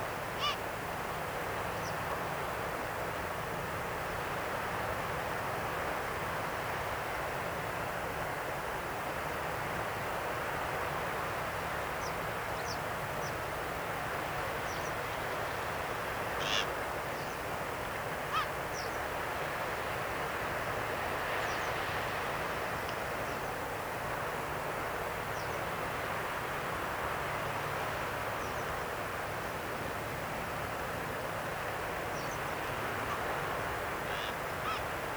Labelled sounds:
Slender-billed Gull (Chroicocephalus genei)